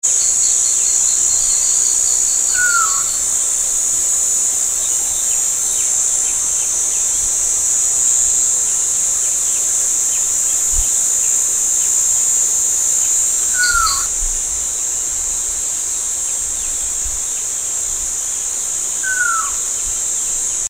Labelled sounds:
Red-breasted Coua (Coua serriana)
- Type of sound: call
- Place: Chez Arol, Masoala NP, Madagascar
- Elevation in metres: 200
- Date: 2013-12-06 07:00